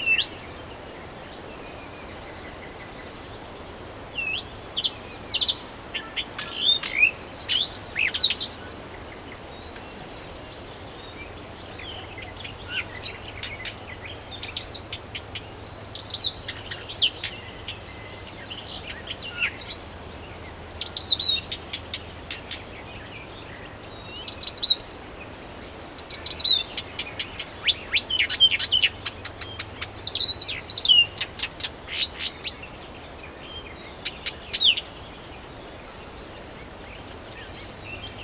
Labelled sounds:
Blyth's Reed Warbler (Acrocephalus dumetorum)
- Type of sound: song